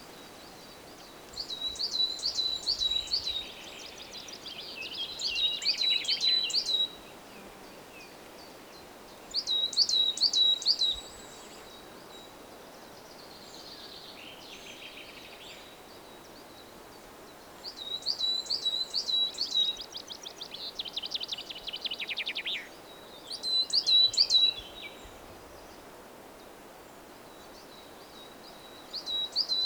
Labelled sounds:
Coal Tit (Periparus ater)
- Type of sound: song